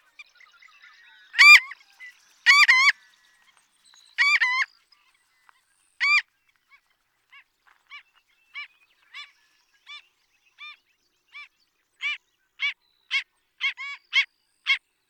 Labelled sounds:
Marbled Godwit (Limosa fedoa)
- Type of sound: call